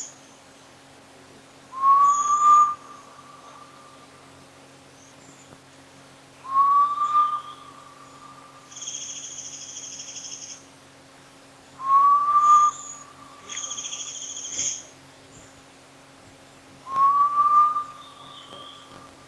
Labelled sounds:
Hill Partridge (Arborophila torqueola)
- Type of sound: song